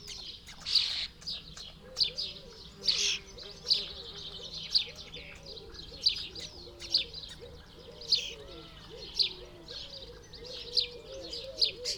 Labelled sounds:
Common Starling (Sturnus vulgaris)